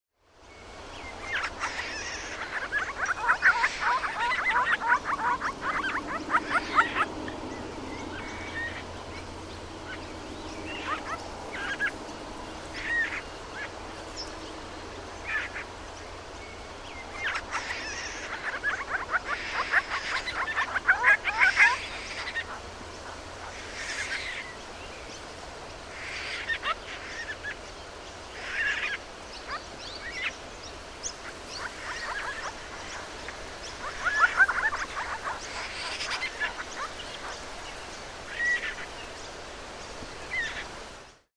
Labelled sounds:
Grey-crowned Babbler (Pomatostomus temporalis)
- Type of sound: song
- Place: Reedy Lake, Kerang, Victoria, Australia
- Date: 2023-10-17 10:00